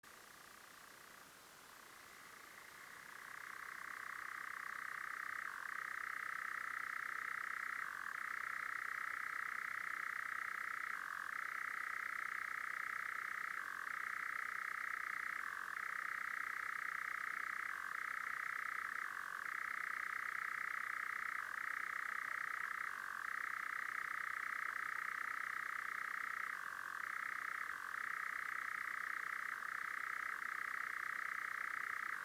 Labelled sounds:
European Nightjar (Caprimulgus europaeus)
- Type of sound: song
- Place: Malyi Ermuchash, Kilemarskiy Rayon, Mari El Republic, Russian Federation
- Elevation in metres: 90
- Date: 2023-06-25 02:30